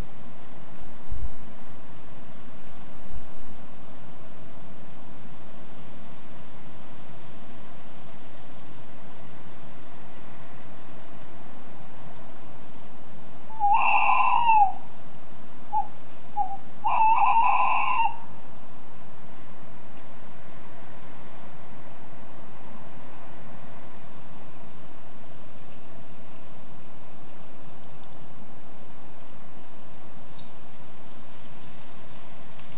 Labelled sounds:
Tawny Owl (Strix aluco)